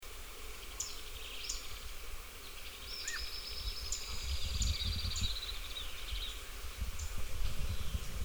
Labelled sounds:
Grey Elaenia (Myiopagis caniceps)
- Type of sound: song
- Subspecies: caniceps
- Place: Forestal Belga (Cruce Caballero), San Pedro, Misiones, Argentina
- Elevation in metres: 420
- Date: 2019-10-16 10:00
- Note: BLL527-41 "AVES ARGENTINAS/AOP Inventario Fauna"